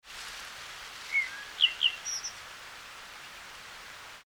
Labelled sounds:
Miombo Rock Thrush (Monticola angolensis)
- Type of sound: song
- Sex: male
- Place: Kasanka National Park, Zambia
- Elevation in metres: 1200
- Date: 2020-06-22